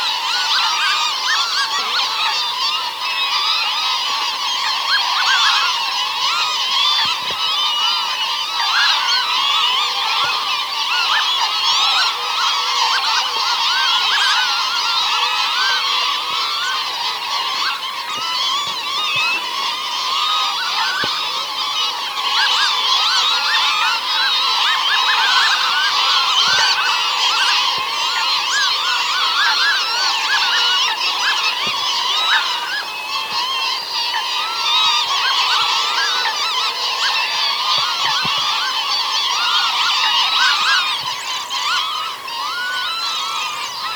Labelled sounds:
Northern Lapwing (Vanellus vanellus)